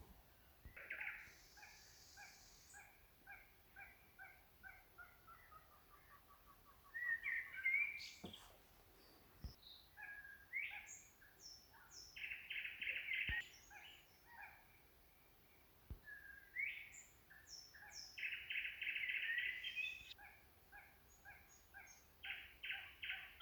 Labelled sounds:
Little Crake (Zapornia parva)
- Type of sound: song